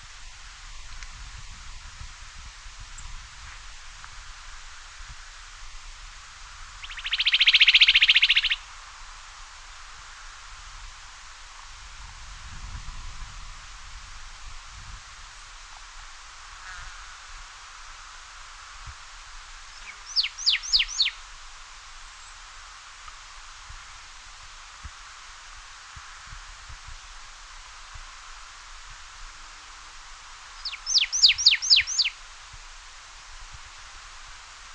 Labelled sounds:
Canyon Towhee (Melozone fusca)
- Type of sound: song